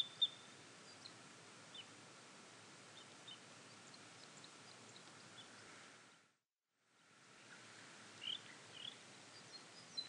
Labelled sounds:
Parrot Crossbill (Loxia pytyopsittacus)
- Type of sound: song